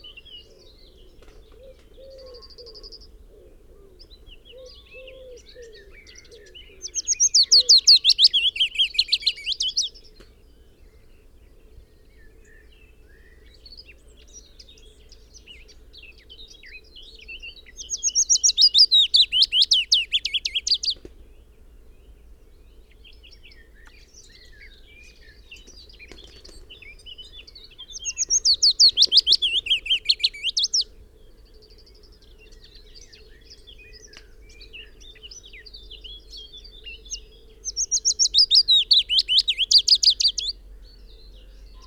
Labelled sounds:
Willow Warbler (Phylloscopus trochilus)
- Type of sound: song